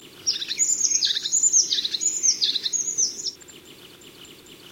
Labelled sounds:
European Crested Tit (Lophophanes cristatus)
- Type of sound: call
- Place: Appuljärvi, Vehmaa, Vakka-Suomi, Finland
- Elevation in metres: 30
- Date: 2011-04-24 07:00